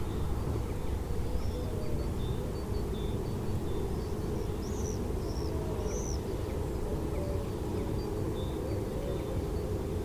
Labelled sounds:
Common Swift (Apus apus)
- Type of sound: call, flight call
- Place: Roosendaal, Roosendaal, Noord-Brabant, Netherlands
- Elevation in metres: 10
- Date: 2021-05-13 09:25